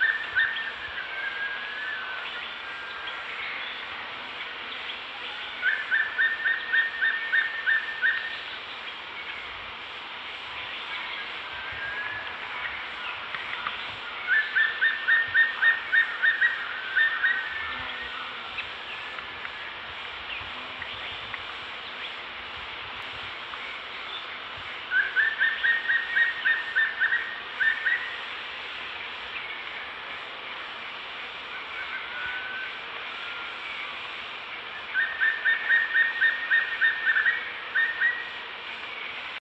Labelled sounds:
Wing-barred Piprites (Piprites chloris)
- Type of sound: song